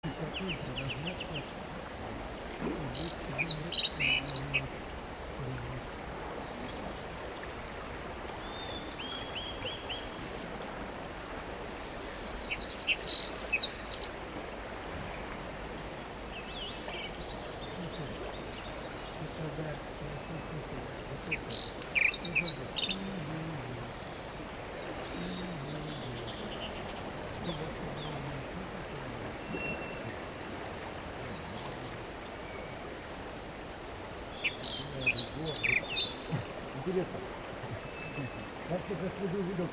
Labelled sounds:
Black-faced Bunting (Emberiza spodocephala)
- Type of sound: song
- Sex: male
- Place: Mikhaylovskiy rayon, Primorskiy kray, Russian Federation
- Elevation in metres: 260
- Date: 2015-04-28 08:00